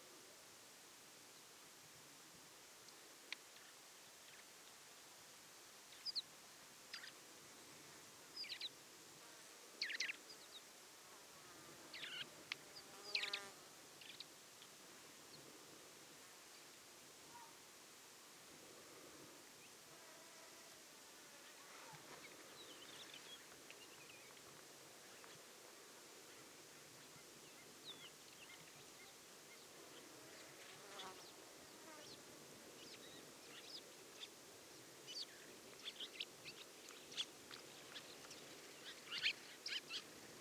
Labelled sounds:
Desert Wheatear (Oenanthe deserti)
- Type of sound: subsong
- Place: Durgun, Khovd, Mongolia
- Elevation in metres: 1200
- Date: 2022-09-03 09:00